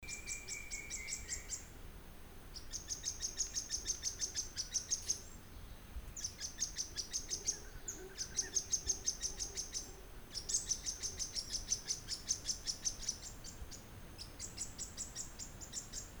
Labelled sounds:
Checker-throated Stipplethroat (Epinecrophylla fulviventris)
- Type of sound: song
- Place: Pipeline Road, Soberania National Park, Panama
- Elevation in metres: 70
- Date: 2017-04-10 10:13
- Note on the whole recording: Two male "checkers" facing off to one another, about 0.3 m apart, showing off their checkered throats. They were about 3 m above my head